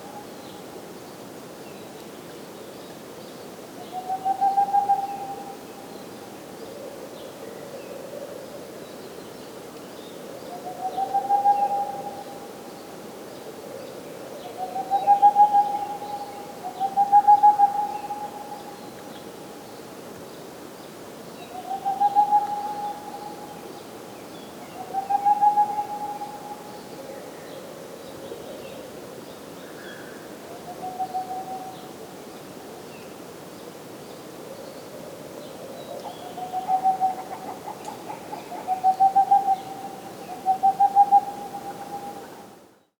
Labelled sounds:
Boreal Owl (Aegolius funereus)
- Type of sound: song